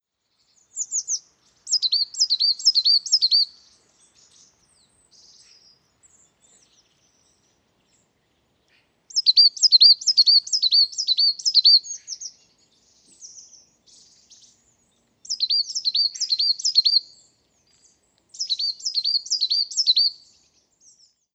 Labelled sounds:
Coal Tit (Periparus ater)
- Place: Bådahällan, Umeå Municipality, Västerbotten County, Sweden
- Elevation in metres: 0
- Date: 2023-02-02 09:00